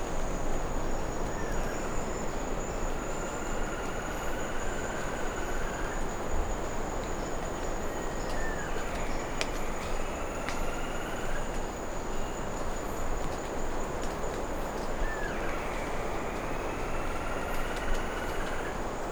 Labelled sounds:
Kofiau Paradise Kingfisher (Tanysiptera ellioti)
- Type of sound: song
- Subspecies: ellioti
- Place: Kofiau, Indonesia
- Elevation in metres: 40
- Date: 2017-03-15